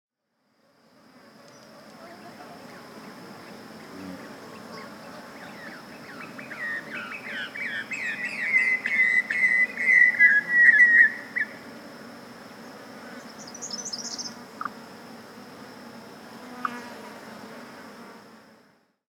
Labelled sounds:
Spiny-cheeked Honeyeater (Acanthagenys rufogularis)
- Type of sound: call, song
- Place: Nombinnie Nature Reserve, New South Wales, Australia
- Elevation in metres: 160
- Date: 2021-10-06 18:30